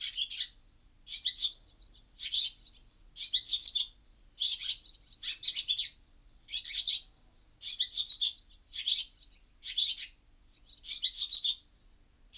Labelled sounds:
Barn Swallow (Hirundo rustica)
- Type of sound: song